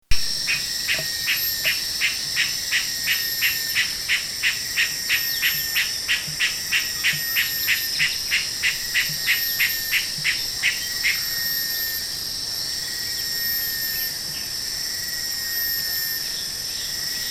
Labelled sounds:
Black-and-red Broadbill (Cymbirhynchus macrorhynchos)
- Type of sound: call
- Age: adult
- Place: Tanintharyi (near Chaung-nauk-pyan), Myeik, Tanintharyi Region, Myanmar
- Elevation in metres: 120
- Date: 2015-05-29 10:00